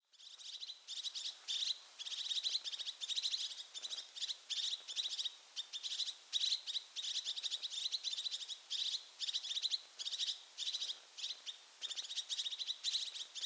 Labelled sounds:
European Crested Tit (Lophophanes cristatus)
- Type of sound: call
- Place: Värmdö, Stockholms län, Sweden
- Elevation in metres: 40
- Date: 2021-12-12 03:00